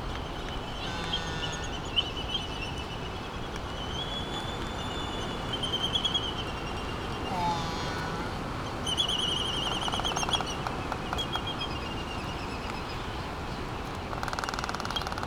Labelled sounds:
Laysan Albatross (Phoebastria immutabilis)
- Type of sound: display